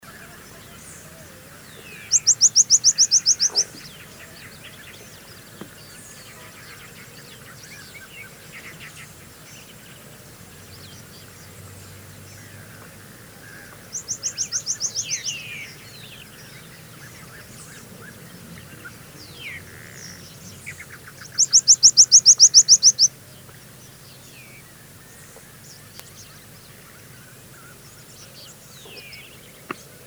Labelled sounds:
White-browed Gnatcatcher (Polioptila bilineata)
- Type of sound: song
- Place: Guayas: 3 km E Pacoa Beach, Ecuador
- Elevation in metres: 10
- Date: 2002-03-10